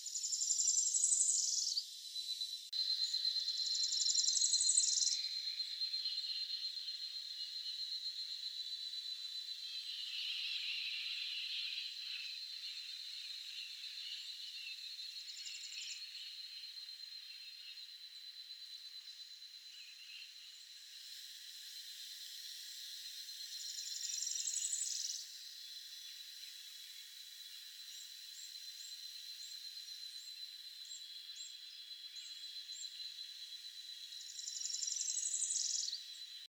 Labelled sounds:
Tropical Parula (Setophaga pitiayumi)
- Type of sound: song